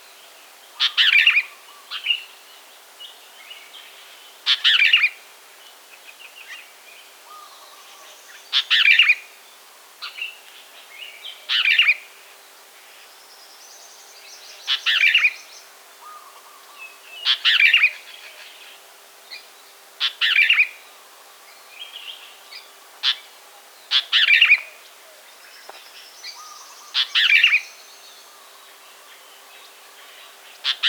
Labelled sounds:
Sooty-headed Bulbul (Pycnonotus aurigaster)